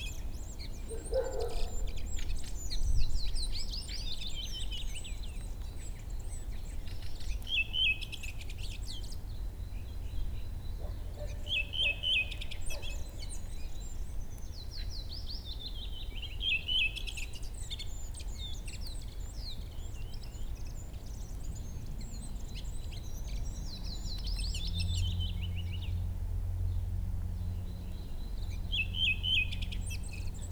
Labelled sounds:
Redwing (Turdus iliacus)
- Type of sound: song